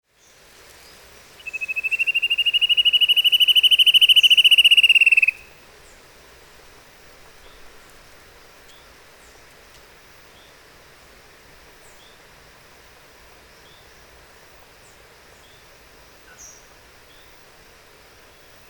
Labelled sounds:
Spot-backed Antshrike (Hypoedaleus guttatus)
- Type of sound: song
- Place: RPPN Serra Bonita, Brazil
- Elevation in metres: 850
- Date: 2020-08-02 15:30